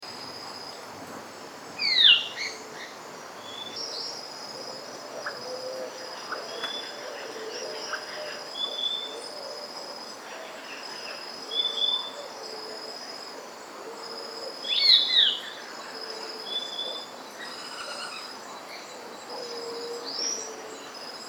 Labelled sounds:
Band-tailed Manakin (Pipra fasciicauda)
- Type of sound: call
- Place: Parque Estadual Vila Rica do Espírito Santo, Fênix, Paraná, Brazil
- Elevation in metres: 360
- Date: 2013-05-12 16:30